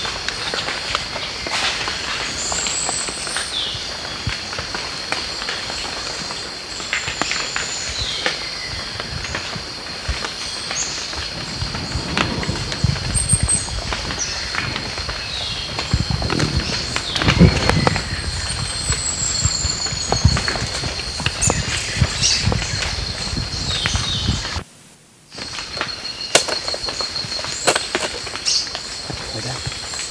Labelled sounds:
Plain-winged Antwren (Myrmotherula behni)